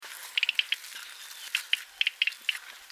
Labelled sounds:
Golden Bush Robin (Tarsiger chrysaeus)
- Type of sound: call
- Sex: female
- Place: pangot uttarakhand, India
- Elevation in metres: 2200
- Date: 2016-04-05 14:00
- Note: Flapping wings while making this call